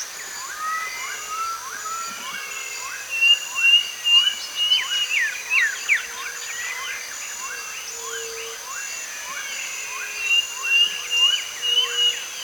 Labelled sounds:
Striped Cuckoo (Tapera naevia)